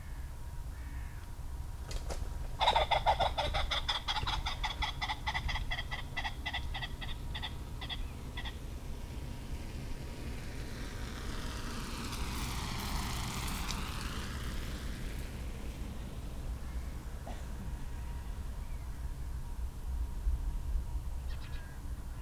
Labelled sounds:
Common Pheasant (Phasianus colchicus)
- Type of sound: call, flight call
- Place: Ryedale District (near Helperthorpe), North Yorkshire, England, United Kingdom
- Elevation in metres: 80
- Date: 2018-11-17 07:43
- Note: Pheasant call ... not filtered ... lavaliers clipped to branch ... background noise ... taken from longer recording ... bird disturbed by passing cyclist